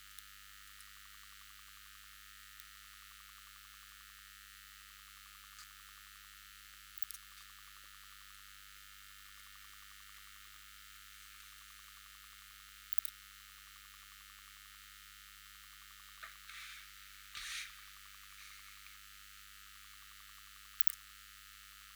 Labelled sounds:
Dodecanese Bright Bush-cricket (Poecilimon deplanatus)